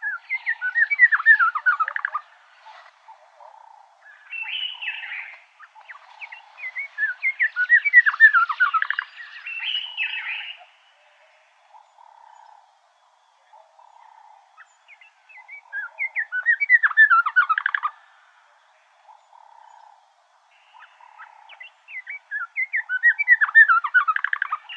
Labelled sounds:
Rockrunner (Achaetops pycnopygius)
- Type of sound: song